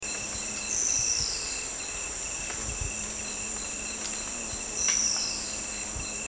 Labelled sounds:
White-crowned Manakin (Pseudopipra pipra)
- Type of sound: song
- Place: Balbina, Presidente Figueiredo, Amazonas (S1 56' W59 25'), Brazil
- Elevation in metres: 50
- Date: 2009-11-07 7:55